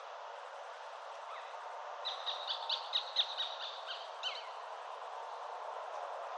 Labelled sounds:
Little Owl (Athene noctua)
- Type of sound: alarm call
- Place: Arrondissement de Compiègne (near Candor), Oise, Hauts-de-France, France
- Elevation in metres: 70
- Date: 2022-07-13 02:00
- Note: Nocmig : enregistreur Zoom H5, micros omnidirectionnels (stéréo), high pass filter 500 Hz Habitat : village, openfields, boisements SNR : 28 dB (ISO/ITU)